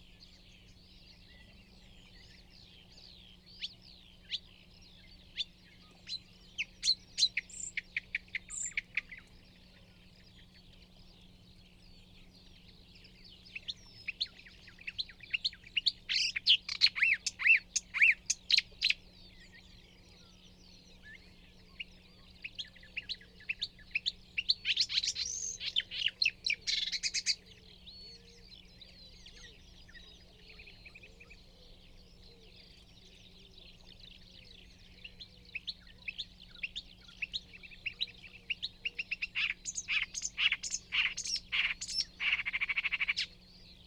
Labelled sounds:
Marsh Warbler (Acrocephalus palustris)
- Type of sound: song